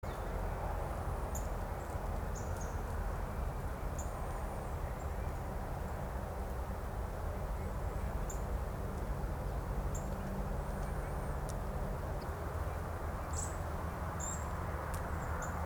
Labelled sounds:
Eurasian Nuthatch (Sitta europaea)
- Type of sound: call
- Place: Cheboksarskiy rayon, Chuvashia, Russian Federation
- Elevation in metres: 160
- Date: 2013-11-04 12:00